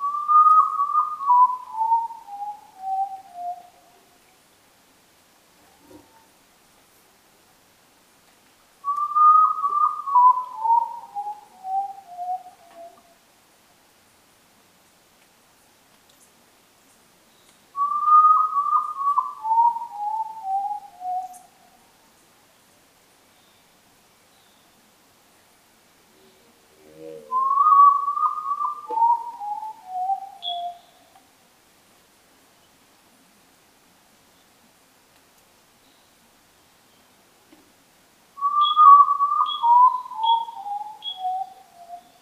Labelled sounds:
Common Potoo (Nyctibius griseus)
- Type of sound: song